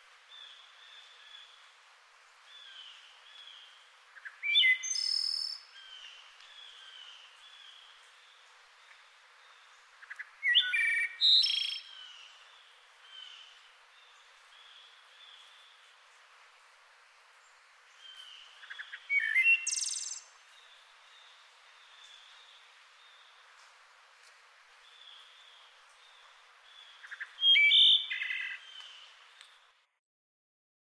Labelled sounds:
Wood Thrush (Hylocichla mustelina)
- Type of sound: song